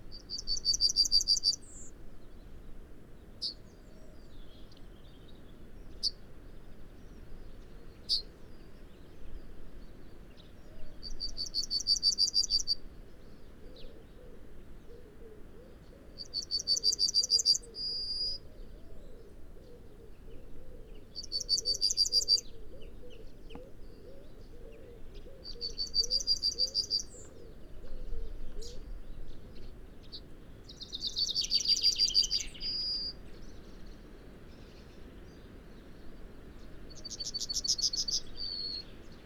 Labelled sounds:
Yellowhammer (Emberiza citrinella)
- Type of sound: song